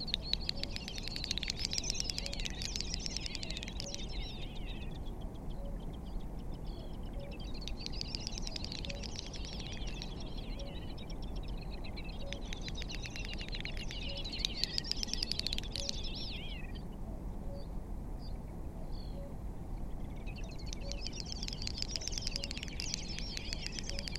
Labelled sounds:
Great Snipe (Gallinago media)